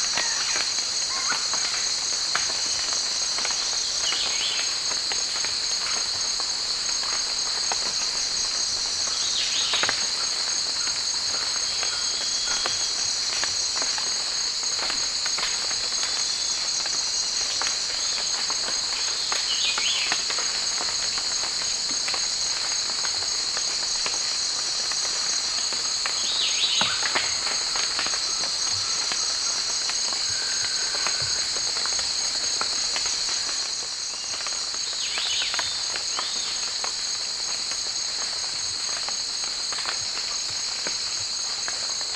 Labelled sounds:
Scaly-breasted Woodpecker (Celeus grammicus)
- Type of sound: song